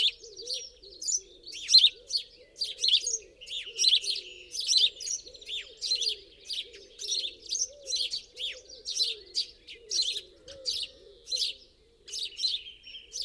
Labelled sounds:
House Sparrow (Passer domesticus)
- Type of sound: call